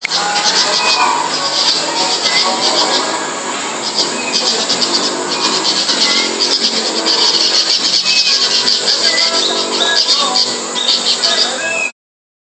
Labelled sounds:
Yellow-backed Oriole (Icterus chrysater)
- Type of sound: song
- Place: Portalon, Quepos, Puntarenas, Costa Rica
- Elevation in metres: 10
- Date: 2015-08-13 16:15